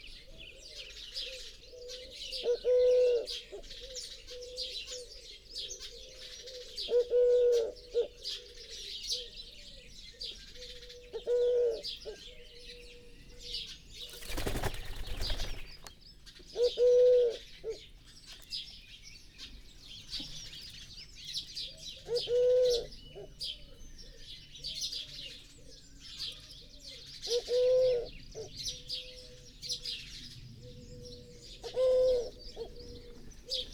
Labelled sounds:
Eurasian Collared Dove (Streptopelia decaocto)
- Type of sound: call